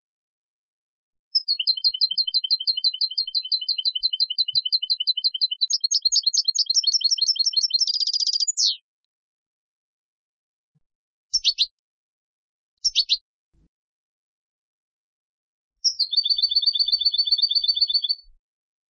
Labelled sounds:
European Goldfinch (Carduelis carduelis)
- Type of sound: song